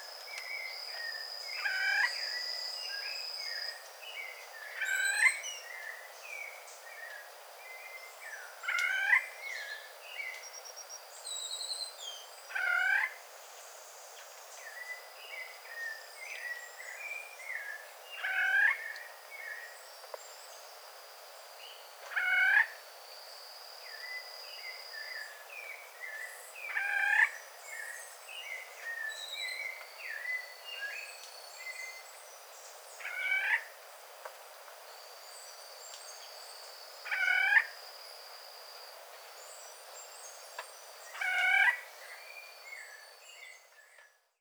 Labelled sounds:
Ruddy Foliage-gleaner (Clibanornis rubiginosus)
- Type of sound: song